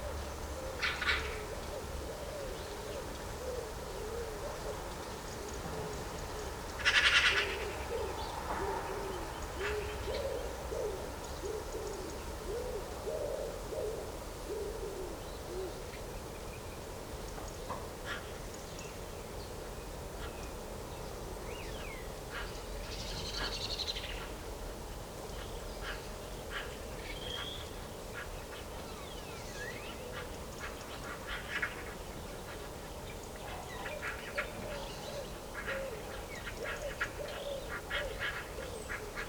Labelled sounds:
Common Wood Pigeon (Columba palumbus)
- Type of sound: song